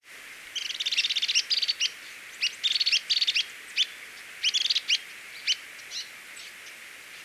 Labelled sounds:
Black-crested Tit-Tyrant (Anairetes nigrocristatus)
- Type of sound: call, song
- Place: Llanganuco lake area, Ancash, Peru
- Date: 2008-07-25 09:00
- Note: ID certainty 100%. (Archiv. tape 532 side A track 62 seq. A)